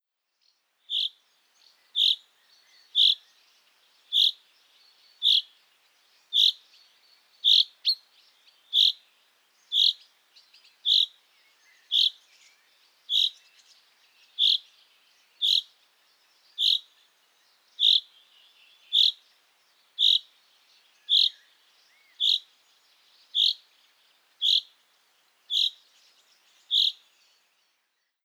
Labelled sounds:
Common Chaffinch (Fringilla coelebs)
- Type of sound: call
- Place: Palupõhja, Puhja Parish, Tartu maakond, Estonia
- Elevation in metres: 40
- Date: 2021-06-16 07:00
- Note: Hry-call. HPF NR